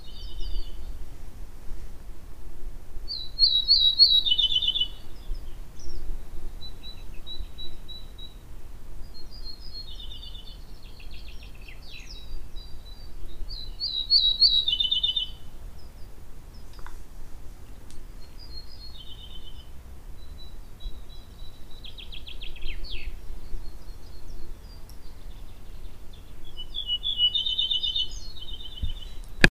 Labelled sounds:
Ortolan Bunting (Emberiza hortulana)
- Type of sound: song